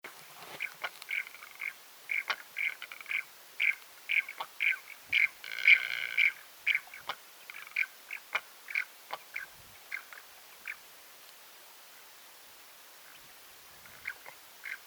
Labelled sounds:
Flying Steamer Duck (Tachyeres patachonicus)
- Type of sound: call
- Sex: female, male
- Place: Laguna LA4, Meseta Buenos Aires, Santa Cruz, Argentina
- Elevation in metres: 1400
- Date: 2018-02-19 12:30
- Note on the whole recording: Two pair with chicks engaged in a sort of stand-off, both adults making threatening calls and advancing on the other family. Female makes the dry rattle call with head raised high and bill pointed upwards. Birds about 100ft away. In subsequent days, the dominant of these two families would systematically kill the chicks of the other family and drive off the adults, laying sole claim to the lagoon